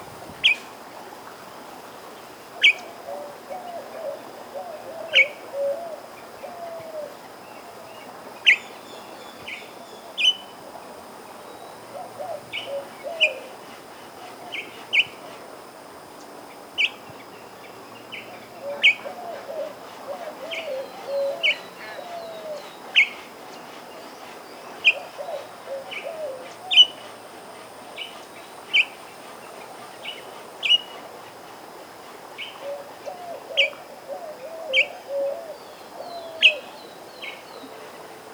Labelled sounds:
Streak-backed Oriole (Icterus pustulatus)
- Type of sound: song
- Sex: female, male
- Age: adult
- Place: Chomes, Provincia de Puntarenas, Costa Rica
- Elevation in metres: 0
- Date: 2024-02-16 07:30